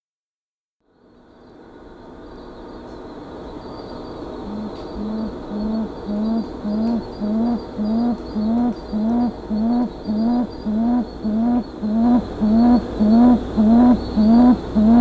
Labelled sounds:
Tawny Frogmouth (Podargus strigoides)
- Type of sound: call
- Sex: male
- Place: Lynwood, Ballina Shire Council, New South Wales, Australia
- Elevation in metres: 170
- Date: 2017-05-17 21:00
- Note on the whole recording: Male calling to female both birds in same tree